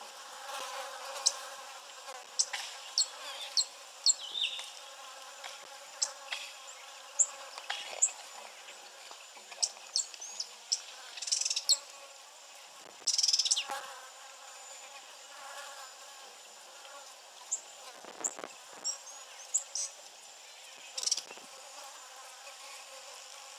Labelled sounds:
Purple-banded Sunbird (Cinnyris bifasciatus)
- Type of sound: call
- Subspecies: microrhynchus
- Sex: male
- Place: Manyoni, Singida Region, Tanzania
- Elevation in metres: 1200
- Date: 2023-09-12 15:00
- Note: A very uncommon species in this area